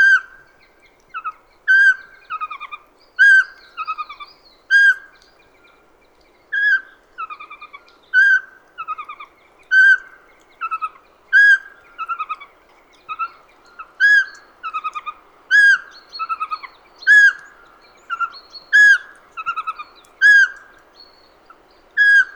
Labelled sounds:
Eurasian Pygmy Owl (Glaucidium passerinum)
- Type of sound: song